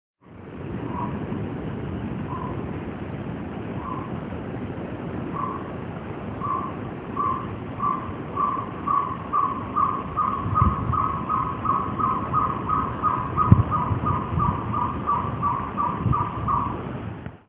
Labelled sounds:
Javan Owlet (Glaucidium castanopterum)
- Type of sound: song
- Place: Ngeliyep Beach-South Malang, Indonesia
- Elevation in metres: 20
- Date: 2013-11-07 12:30
- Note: It is a lowland forest near the shore. The forest is pristine, but surrounded by Tectona trees production forest. The weather was good. This bird is common in this place, usually make sound in the morning, afternon, or evening. The sound is quite loud, recordable from 10 m